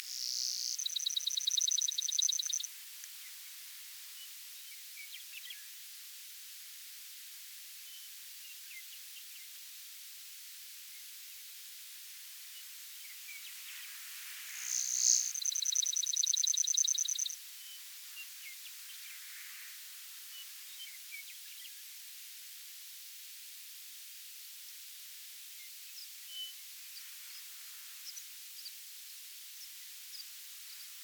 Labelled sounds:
Brewer's Sparrow (Spizella breweri)
- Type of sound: song
- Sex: male
- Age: adult
- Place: Criterion Ranch, BLM, Wasco County, Oregon, United States
- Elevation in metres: 950
- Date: 2021-05-22 11:19